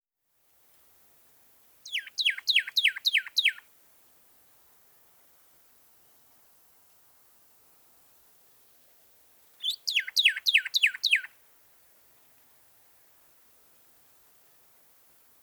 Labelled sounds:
Pyrrhuloxia (Cardinalis sinuatus)
- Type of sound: song
- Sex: male
- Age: adult
- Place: W Brown Bear Canyon Rd, Pima County, Arizona, United States
- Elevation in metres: 1100
- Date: 2022-05-07 07:27